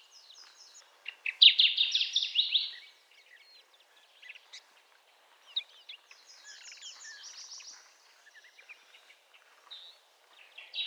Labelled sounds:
Kirtland's Warbler (Setophaga kirtlandii)
- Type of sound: song